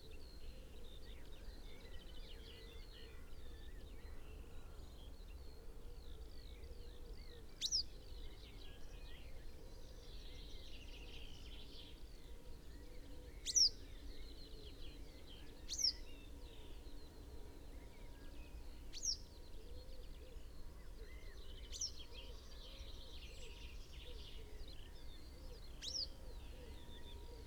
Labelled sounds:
Western Yellow Wagtail (Motacilla flava)